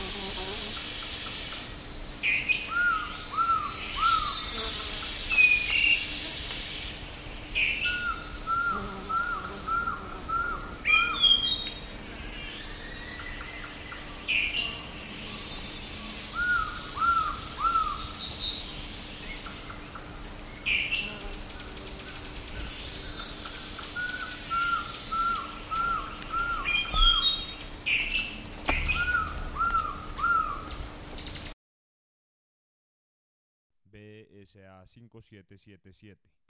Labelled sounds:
Lawrence's Thrush (Turdus lawrencii)